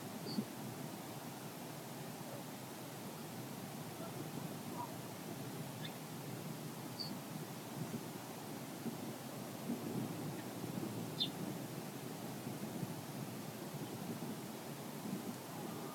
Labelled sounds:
Eurasian Tree Sparrow (Passer montanus)
- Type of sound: call